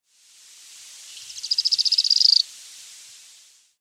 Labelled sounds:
Puna Canastero (Asthenes sclateri)
- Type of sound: song
- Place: PN Quebrada del Condorito, Cordoba, Argentina
- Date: 2007-01-06